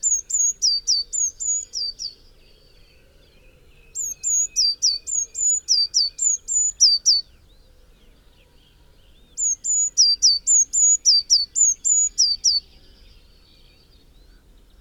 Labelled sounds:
Eurasian Blue Tit (Cyanistes caeruleus)